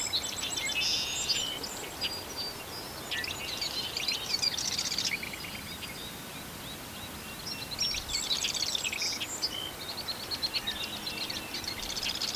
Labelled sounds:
Marsh Wren (Cistothorus palustris)
- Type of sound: song